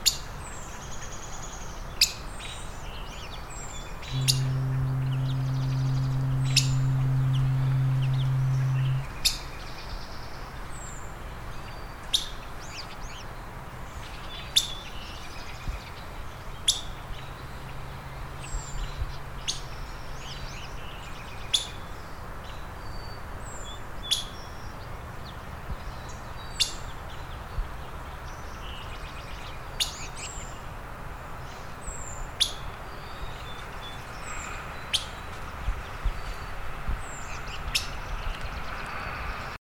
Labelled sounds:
Black-headed Grosbeak (Pheucticus melanocephalus)
- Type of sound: call